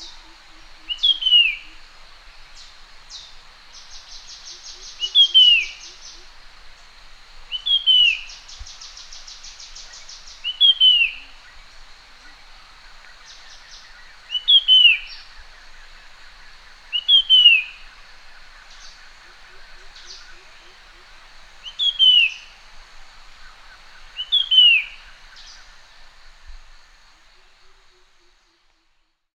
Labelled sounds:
Puff-throated Babbler (Pellorneum ruficeps)
- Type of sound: song